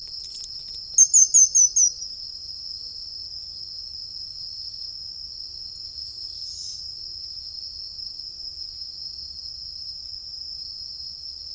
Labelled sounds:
Pin-tailed Manakin (Ilicura militaris)
- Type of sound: song
- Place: Urussanga, Santa Catarina, Brazil
- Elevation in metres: 160
- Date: 2015-05-17 08:00